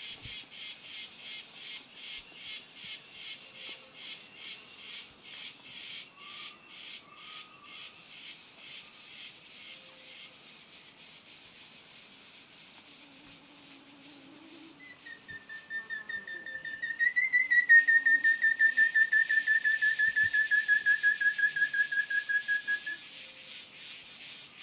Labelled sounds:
Rufous-fronted Antthrush (Formicarius rufifrons)
- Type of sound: song